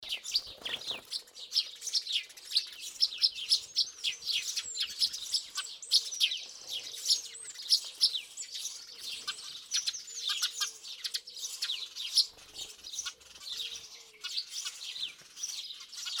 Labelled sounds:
Eurasian Tree Sparrow (Passer montanus)
- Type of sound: call
- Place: Ryedale District (near Helperthorpe), North Yorkshire, England, United Kingdom
- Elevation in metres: 80
- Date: 2013-06-13 04:52